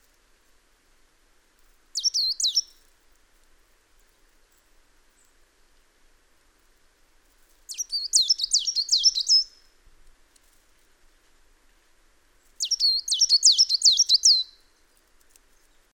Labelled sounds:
Coal Tit (Periparus ater)
- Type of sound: song